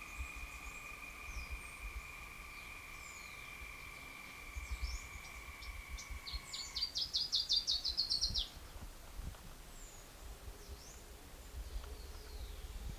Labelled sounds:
Black-crested Warbler (Myiothlypis nigrocristata)
- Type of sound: song